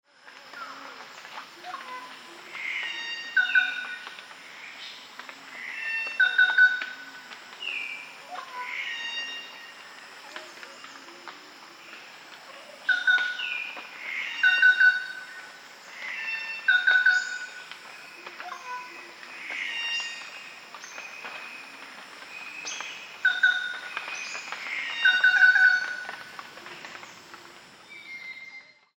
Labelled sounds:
Spangled Drongo (Dicrurus bracteatus)
- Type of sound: song
- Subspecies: carbonarius
- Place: Nekiei, Wario River, East Sepik Province, Papua New Guinea
- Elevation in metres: 65
- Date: 2011-02-26 08:55